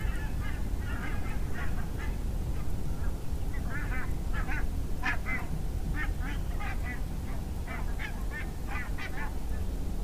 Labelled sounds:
Barnacle Goose (Branta leucopsis)
- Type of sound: flight call
- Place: Nieuwvliet, Sluis, Zeeland, Netherlands
- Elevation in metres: 0
- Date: 2021-10-28 10:33